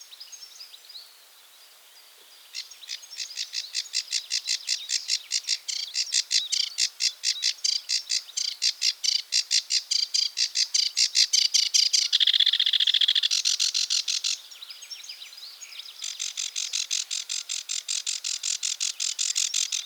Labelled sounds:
Sedge Warbler (Acrocephalus schoenobaenus)
- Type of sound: alarm call, song
- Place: Ostvorpommern (near Ziethen), Mecklenburg-Vorpommern, Germany
- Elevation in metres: 0
- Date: 2021-05-02 11:20